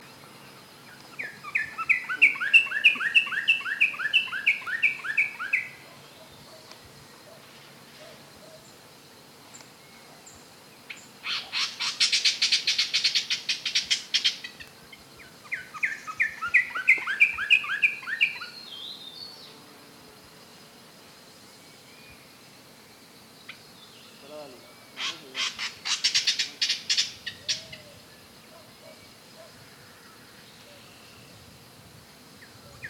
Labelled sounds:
Red-throated Ant Tanager (Habia fuscicauda)
- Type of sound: song
- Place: Canyon del Sumidero, Chiapas, Mexico
- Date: 2003-04-15 08:30
- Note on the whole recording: ID certainty 100%. (Archiv. tape 167 side A track 38 seq. B)